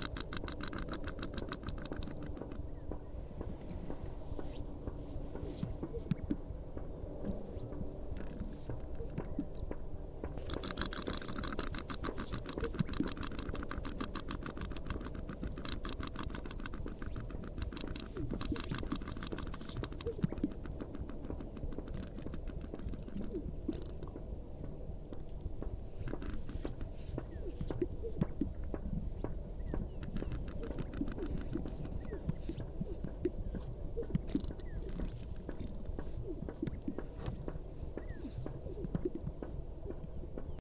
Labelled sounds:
Sage Grouse (Centrocercus urophasianus)
- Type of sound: tail rattle